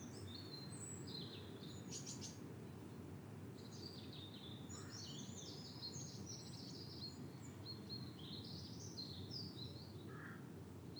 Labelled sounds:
Eurasian Blue Tit (Cyanistes caeruleus)
- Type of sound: call